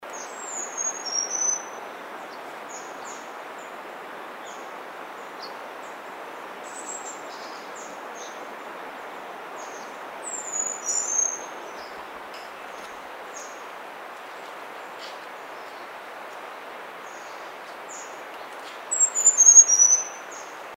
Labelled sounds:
Small Niltava (Niltava macgrigoriae)
- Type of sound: song
- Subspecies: signata
- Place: Jigme Dorji National Park, Tashitang, Bhutan
- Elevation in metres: 1700
- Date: 2012-11-05 09:00
- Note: A single bird in open forest next to the jeep track